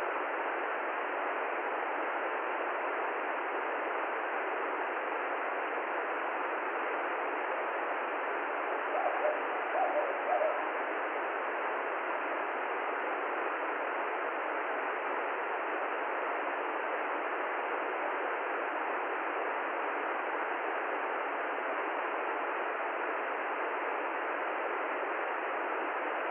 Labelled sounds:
African Wood Owl (Strix woodfordii)
- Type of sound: call